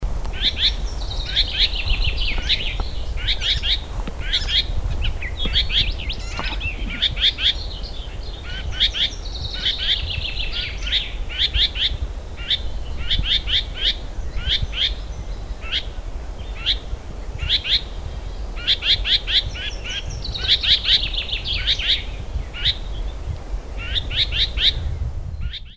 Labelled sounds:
Common Whitethroat (Curruca communis)
- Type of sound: alarm call
- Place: Hallands Väderö, Sweden
- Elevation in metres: 5
- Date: 2019-05-23 14:59